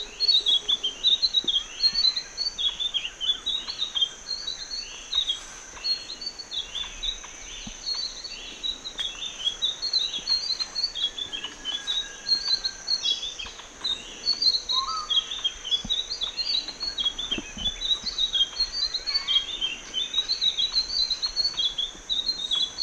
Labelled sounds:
Forest Robin (Stiphrornis erythrothorax)
- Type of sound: song
- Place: Bughendera, Bundibugyo, Western Region, Uganda
- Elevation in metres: 700
- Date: 2018-07-23 00:00